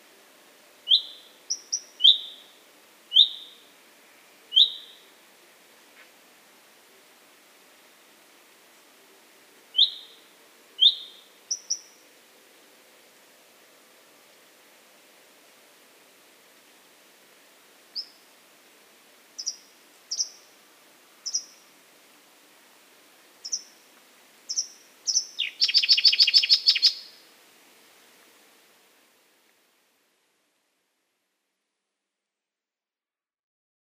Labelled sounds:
Marsh Warbler (Acrocephalus palustris)
- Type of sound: song